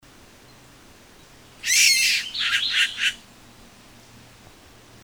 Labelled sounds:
White-throated Woodpecker (Piculus leucolaemus)
- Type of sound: call
- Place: Mirador de Lumbaqui, Sucumbios, Ecuador
- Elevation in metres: 880
- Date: 2011-07-26 08:10
- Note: calls in response to playback from a male in a large mixed flock; it may have been the same male as in XC84187